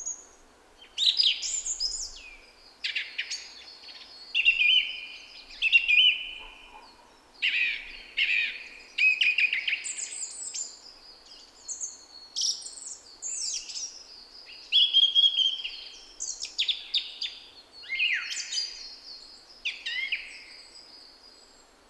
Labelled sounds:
Song Thrush (Turdus philomelos)
- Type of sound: song